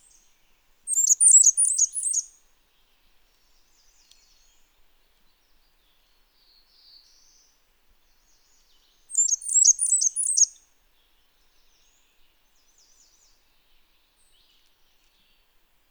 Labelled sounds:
Blackburnian Warbler (Setophaga fusca)
- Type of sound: song